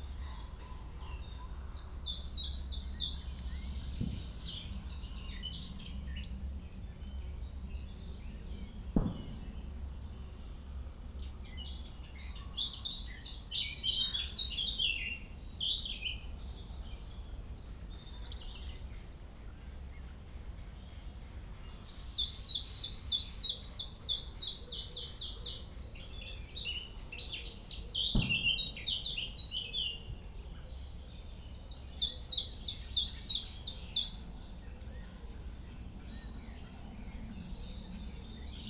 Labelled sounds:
Common Chiffchaff (Phylloscopus collybita)
- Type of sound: song